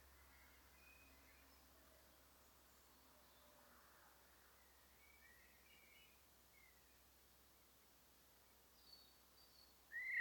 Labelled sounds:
Common Blackbird (Turdus merula)
- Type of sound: song